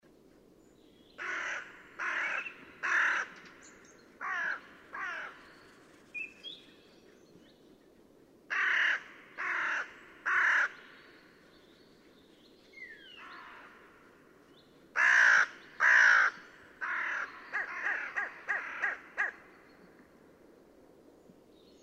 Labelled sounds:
Hooded Crow (Corvus cornix)
- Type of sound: call
- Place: Jämsä, Hassi, Finland
- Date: 2010-04-16 19:47
- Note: at least two birds